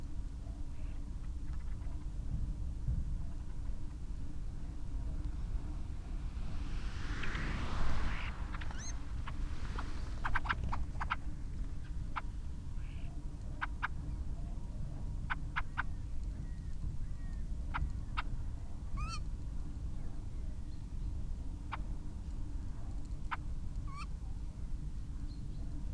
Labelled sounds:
Fieldfare (Turdus pilaris)
- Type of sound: call, flight call
- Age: adult
- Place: Ryedale District (near West Lutton), North Yorkshire, England, United Kingdom
- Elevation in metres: 130
- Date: 2023-01-01 09:07
- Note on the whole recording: Fieldfare call ... unattended time edited extended recording ... background noise